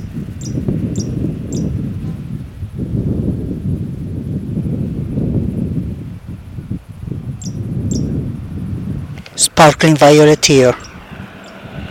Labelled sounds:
Sparkling Violetear (Colibri coruscans)
- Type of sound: call